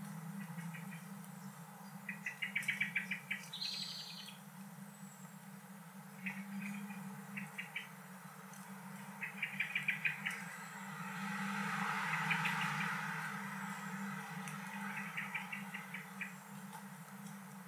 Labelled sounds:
Common Blackbird (Turdus merula)
- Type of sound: call